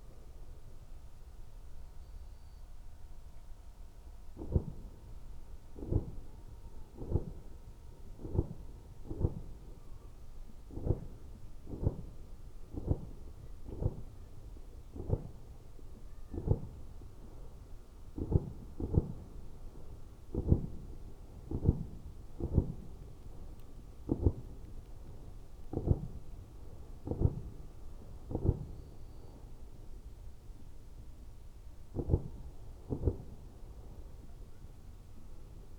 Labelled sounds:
Tawny Owl (Strix aluco)
- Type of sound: call